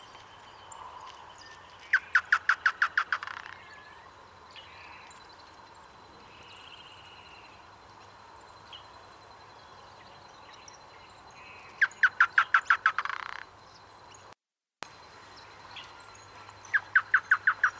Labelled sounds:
Chotoy Spinetail (Schoeniophylax phryganophilus)
- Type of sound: song